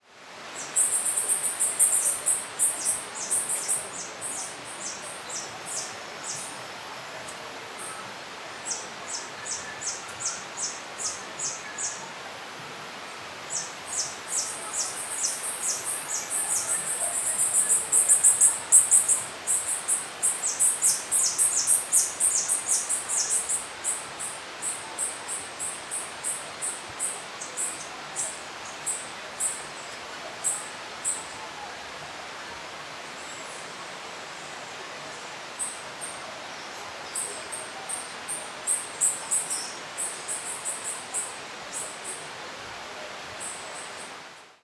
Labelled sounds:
Yellow-throated Bush Tanager (Chlorospingus flavigularis)
- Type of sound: alarm call, call
- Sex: female, male
- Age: adult
- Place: Otongachi Reserve, Ecuador
- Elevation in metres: 850
- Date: 2023-07-15 11:30